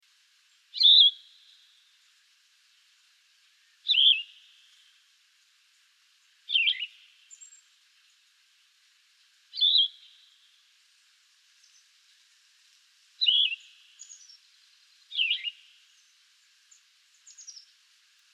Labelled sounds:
Yellow-throated Vireo (Vireo flavifrons)
- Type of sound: song
- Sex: male
- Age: adult
- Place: Portal, Arizona, United States
- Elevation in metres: 1400
- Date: 2020-05-26 06:23
- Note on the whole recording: singing from the canopy of 25 m cottonwoods over a noisy creek; vagrant to this region